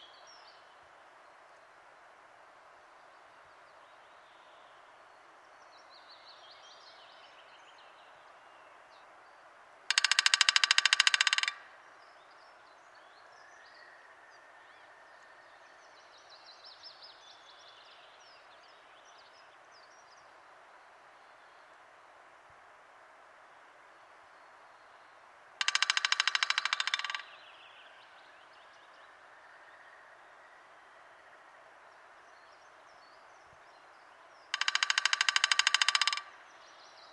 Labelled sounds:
Eurasian Three-toed Woodpecker (Picoides tridactylus)
- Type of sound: drumming